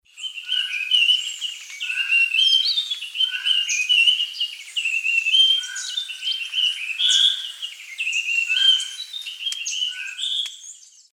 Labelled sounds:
Russet-crowned Warbler (Myiothlypis coronata)
- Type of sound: duet
- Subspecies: orientalis
- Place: Napo: 'Cabañas San Isidro', 1-2 km SW Cosanga, Ecuador
- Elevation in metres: 2050